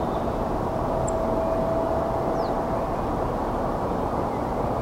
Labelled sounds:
Common Reed Bunting (Emberiza schoeniclus)
- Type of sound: nocturnal flight call
- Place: Mouroux, Seine-et-Marne, Île-de-France, France
- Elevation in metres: 140
- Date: 2023-03-15 06:00